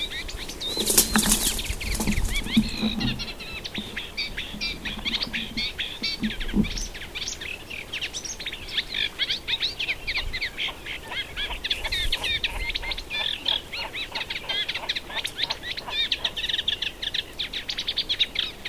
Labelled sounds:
Eurasian Reed Warbler (Acrocephalus scirpaceus)